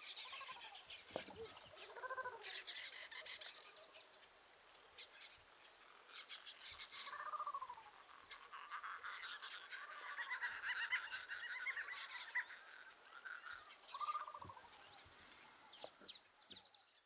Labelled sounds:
Green Wood Hoopoe (Phoeniculus purpureus)
- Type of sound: call